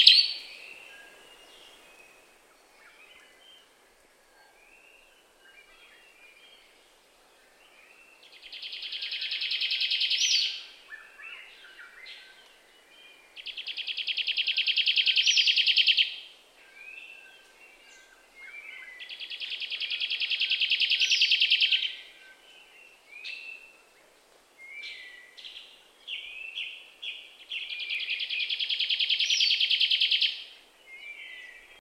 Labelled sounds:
Evergreen Forest Warbler (Bradypterus lopezi)
- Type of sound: song